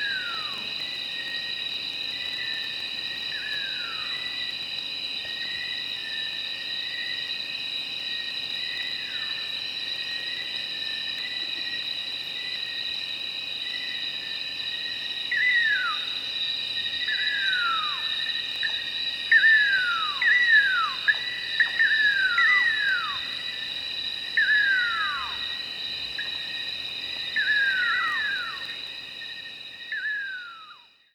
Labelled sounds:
Great Eared Nightjar (Lyncornis macrotis)
- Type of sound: song